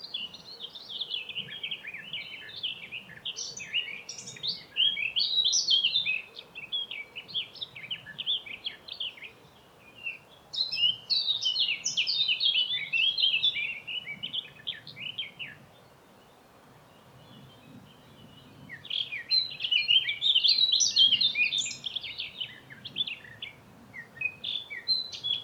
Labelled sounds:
Eurasian Blackcap (Sylvia atricapilla)